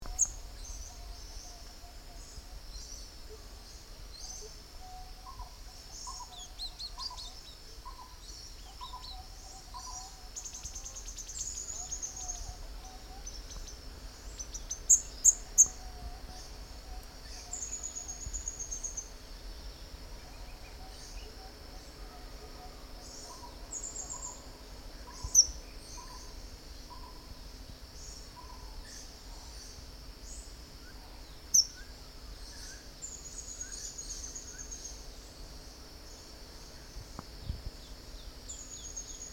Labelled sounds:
Wetar Myzomela (Myzomela kuehni)
- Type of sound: song
- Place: Telecom Trail, Apui, Indonesia
- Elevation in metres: 1100
- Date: 2014-04-05 12:00